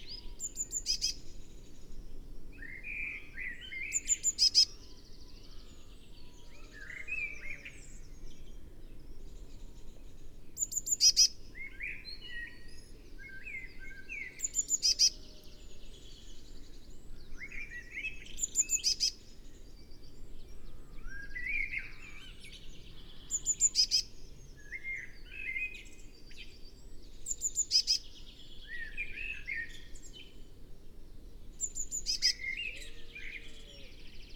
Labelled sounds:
Eurasian Blue Tit (Cyanistes caeruleus)
- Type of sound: call